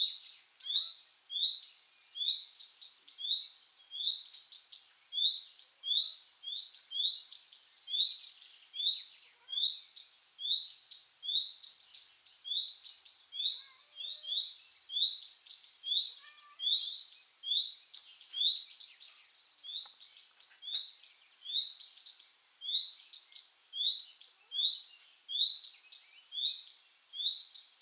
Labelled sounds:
Common Redstart (Phoenicurus phoenicurus)
- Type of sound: call